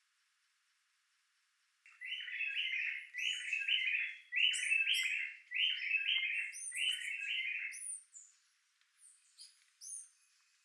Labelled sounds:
Grey-breasted Wood Wren (Henicorhina leucophrys)
- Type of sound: song
- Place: Mindo (near San Carlos), Cantón San Miguel de Los Bancos, Pichincha, Ecuador
- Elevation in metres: 1500
- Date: 2023-08-21 08:00